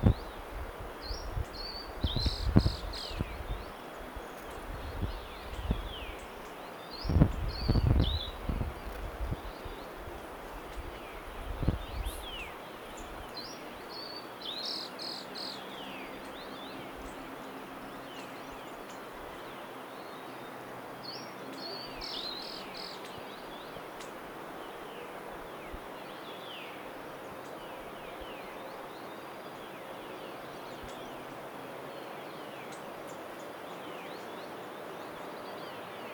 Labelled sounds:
White-eared Sibia (Heterophasia auricularis)
- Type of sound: call